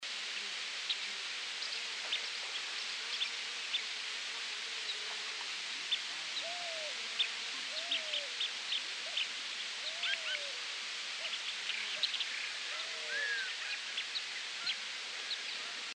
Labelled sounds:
Collared Plover (Charadrius collaris)
- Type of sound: call, song
- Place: Rio Araguaia, Parque Estadual do Cantão, Pium, Tocantins, Brazil
- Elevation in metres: 165
- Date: 1999-08-28 17:41
- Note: DCB 267-13d